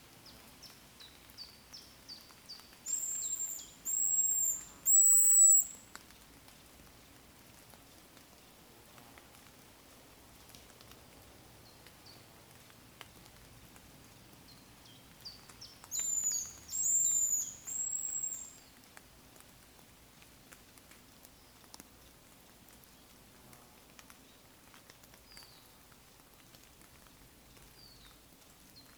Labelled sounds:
Eurasian Pygmy Owl (Glaucidium passerinum)
- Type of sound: call